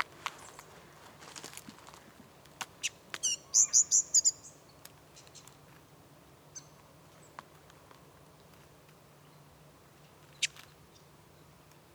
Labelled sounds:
Tasmanian Thornbill (Acanthiza ewingii)
- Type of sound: call